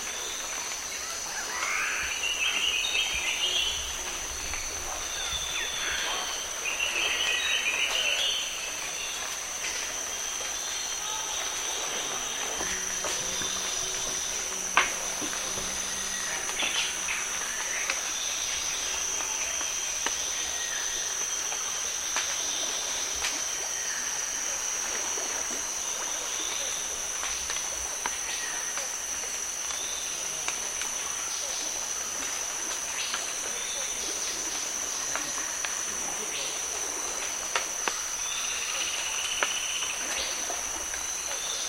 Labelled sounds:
Raffles's Malkoha (Rhinortha chlorophaea)
- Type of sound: call
- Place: Taman Negara, Pahang, Malaysia
- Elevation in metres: 100
- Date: 2013-09-10 10:30
- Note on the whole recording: Two birds foraging through the understory